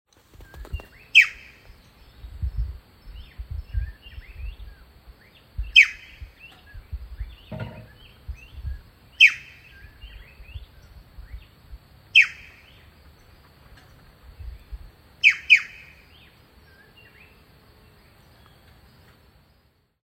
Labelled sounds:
Black-chested Jay (Cyanocorax affinis)
- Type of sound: song
- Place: Provincia de Puntarenas; 4.3 km S of San Vito, Costa Rica
- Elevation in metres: 1200
- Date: 2022-03-31 16:00